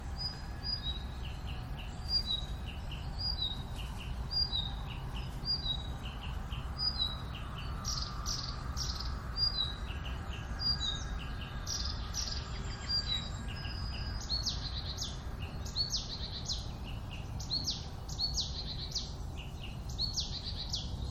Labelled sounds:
Blyth's Reed Warbler (Acrocephalus dumetorum)
- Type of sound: imitation, song
- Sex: male
- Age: adult
- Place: Region Hannover (near Langenhagen), Niedersachsen, Germany
- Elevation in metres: 50
- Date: 2021-06-24 06:05
- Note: Tascam DR-05X – recording not modified. Recorded in ground herbal layer. Bird was mainly singing from the top of a mugwort (Artemisia vulgaris – „Beifuß“ in German) plant. Imitation of poecile palustris, merops apiaster